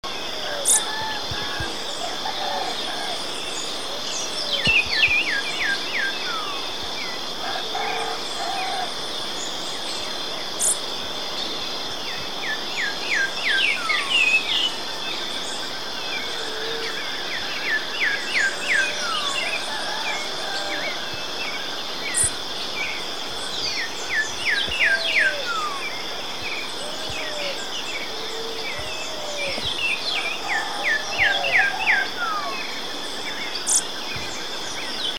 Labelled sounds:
Black-faced Dacnis (Dacnis lineata)
- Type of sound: call?
- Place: near Alto Dorado, Rio San Francisco drainage, Cajamarca, Peru
- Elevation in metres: 1500